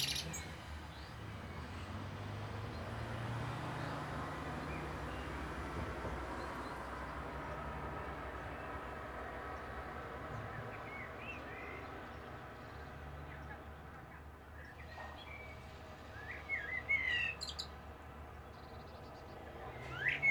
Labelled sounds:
Common Blackbird (Turdus merula)
- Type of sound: song